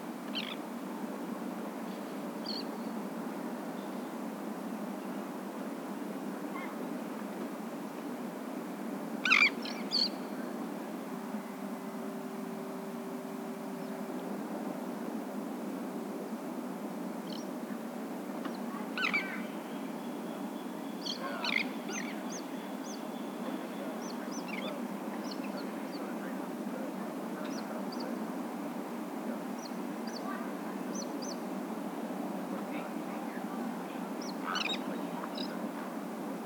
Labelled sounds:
Elegant Tern (Thalasseus elegans)
- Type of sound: call